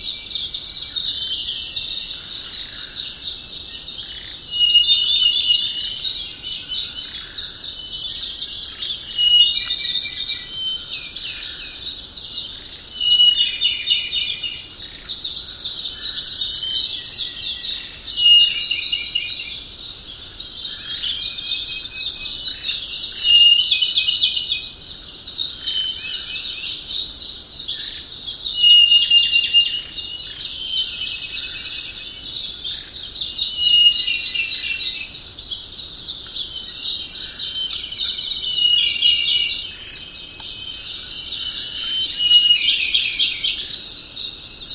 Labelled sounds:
Ryukyu Robin (Larvivora komadori)